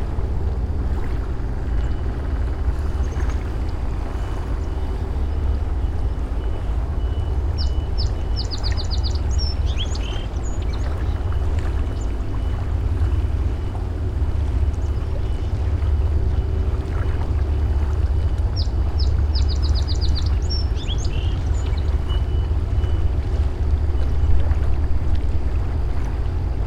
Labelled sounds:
Song Sparrow (Melospiza melodia)
- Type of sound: song